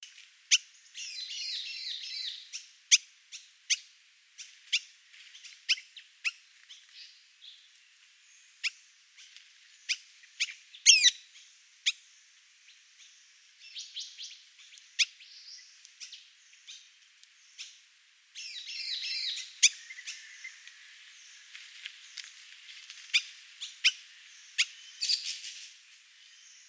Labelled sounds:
Sultan Tit (Melanochlora sultanea)
- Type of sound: call
- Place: Kaeng Krachan National Park, Ban Krang, KM 15-18, Phetchaburi, Thailand
- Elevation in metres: 320
- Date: 2015-02-01 13:30